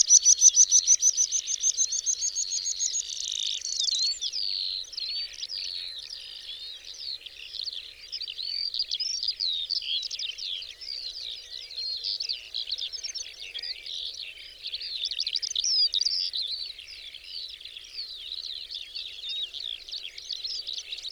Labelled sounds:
Meadow Pipit (Anthus pratensis)
- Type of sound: song